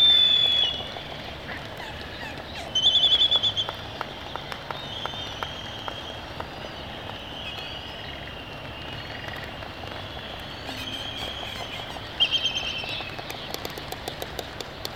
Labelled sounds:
Laysan Albatross (Phoebastria immutabilis)